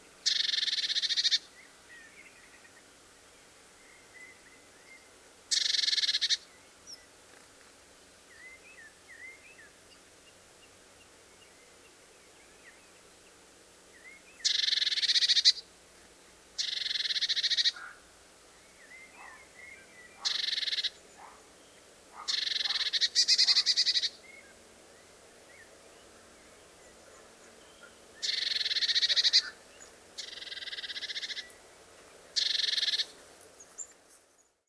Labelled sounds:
Eurasian Blue Tit (Cyanistes caeruleus)
- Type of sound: call